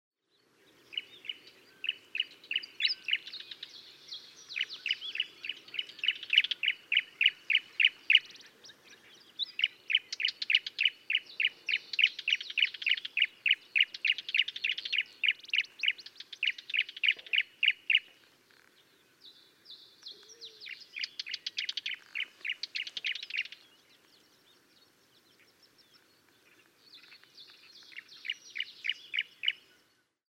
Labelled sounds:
Bar-throated Apalis (Apalis thoracica)
- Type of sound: song
- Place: West Coast NP, Langebaan, Western Cape, South Africa
- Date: 2017-09-24 17:00